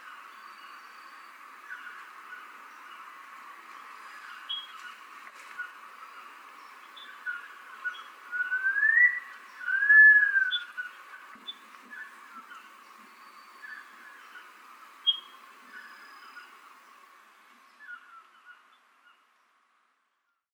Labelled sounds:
Barred Puffbird (Nystalus radiatus)
- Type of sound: song